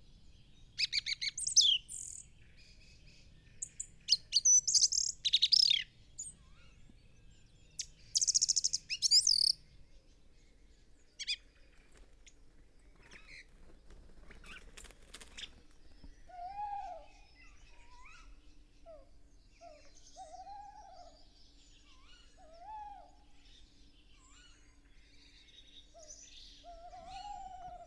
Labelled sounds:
Song Thrush (Turdus philomelos)
- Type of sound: song